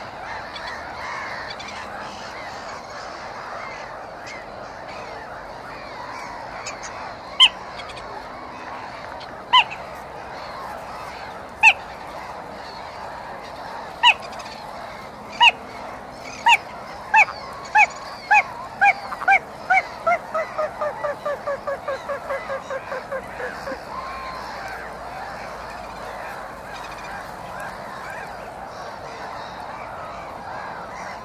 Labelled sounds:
Little Crake (Zapornia parva)
- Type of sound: song